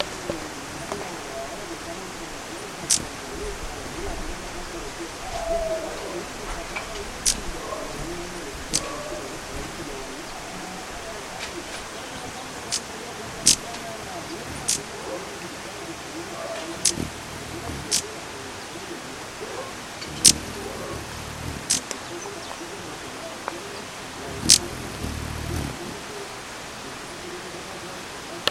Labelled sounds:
Tourmaline Sunangel (Heliangelus exortis)
- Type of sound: call
- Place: Hotel Termales del Ruiz, Colombia
- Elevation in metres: 3400
- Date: 2016-02-02 15:30